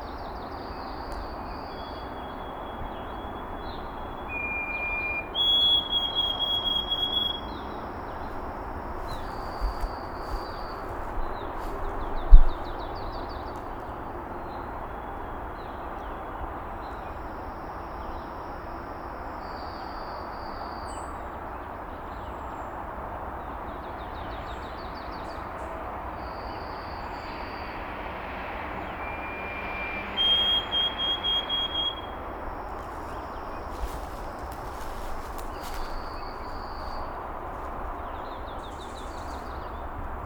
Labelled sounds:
White-throated Sparrow (Zonotrichia albicollis)
- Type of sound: song